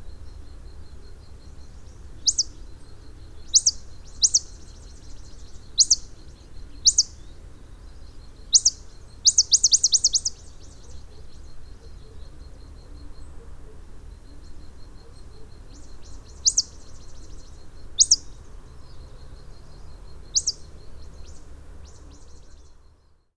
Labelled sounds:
Bridled Sparrow (Peucaea mystacalis)
- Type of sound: song